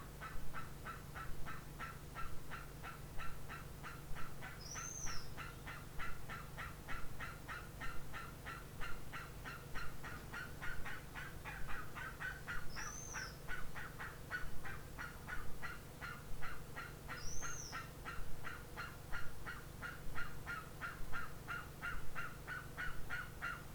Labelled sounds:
Andean Guan (Penelope montagnii)